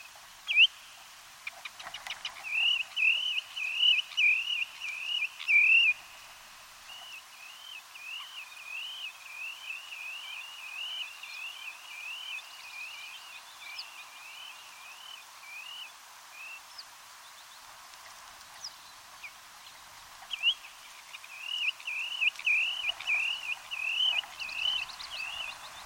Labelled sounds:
Spotted Redshank (Tringa erythropus)